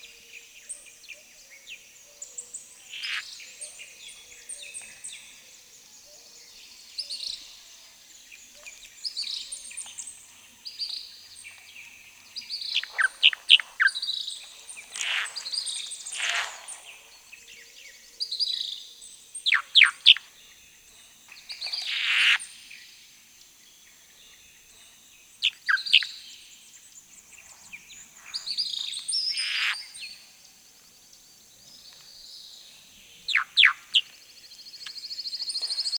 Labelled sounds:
Bahama Mockingbird (Mimus gundlachii)